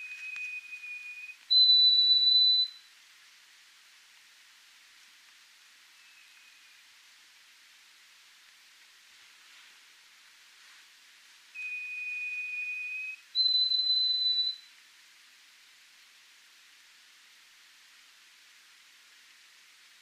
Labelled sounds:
Paramo Seedeater (Catamenia homochroa)